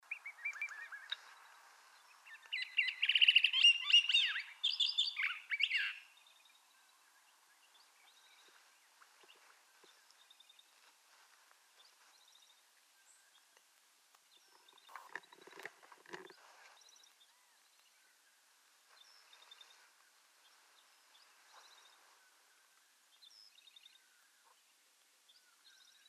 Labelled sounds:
Curve-billed Thrasher (Toxostoma curvirostre)
- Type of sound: call, dawn song
- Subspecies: palmeri
- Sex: male, uncertain
- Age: adult
- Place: Twin Peaks Campground, Organ Pipe Cactus N.M., Pima County, Arizona, United States
- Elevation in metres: 500
- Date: 2019-02-27 06:26
- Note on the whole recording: apparently a pair, from song phrases then to first sunrise calling of the morning